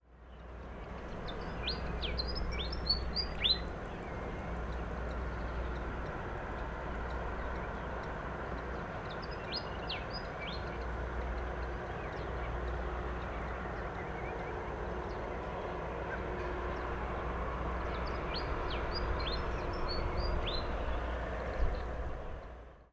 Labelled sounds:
Malaysian Pied Fantail (Rhipidura javanica)
- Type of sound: song
- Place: Phnom Penh, Russei Keo, Phnom Penh, Cambodia
- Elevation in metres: 10
- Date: 2019-12-23 08:30
- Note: Two bird in wet scrub by track; one singing